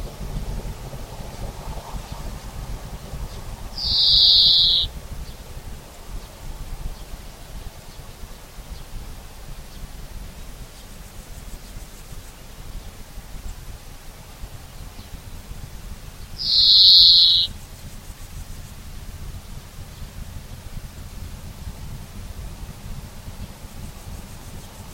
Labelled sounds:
European Greenfinch (Chloris chloris)
- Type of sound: call